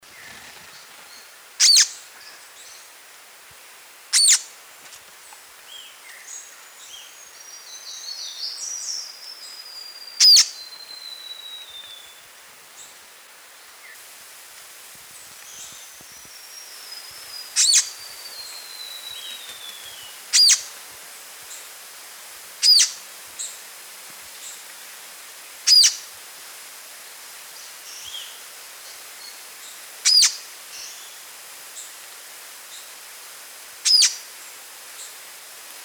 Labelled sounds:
Rufous-tailed Antbird (Drymophila genei)
- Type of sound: call
- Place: Itatiaia National Park. Agulhas Negras road, Brazil
- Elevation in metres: 2100
- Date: 1997-05-09 08:30